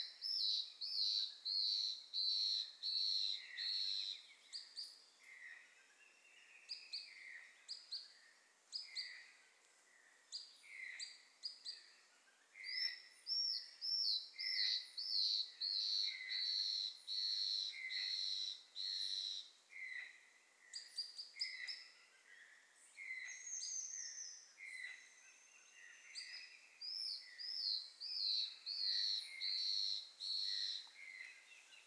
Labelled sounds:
Scaled Antbird (Drymophila squamata)
- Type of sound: song